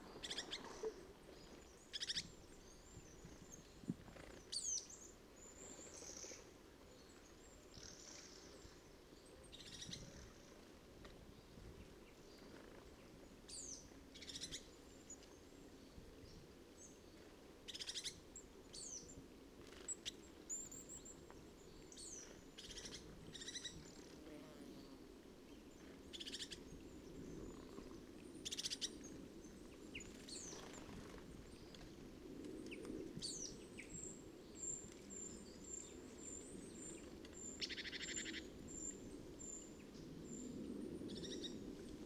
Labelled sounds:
European Crested Tit (Lophophanes cristatus)
- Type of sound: call
- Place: Getteröns Naturcenter, Varberg Halland, Sweden
- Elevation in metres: 0
- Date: 2023-09-03 08:30